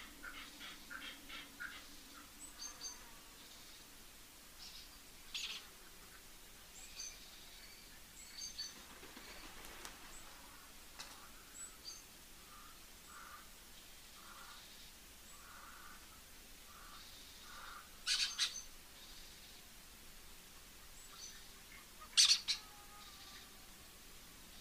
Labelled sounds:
Lesser Kestrel (Falco naumanni)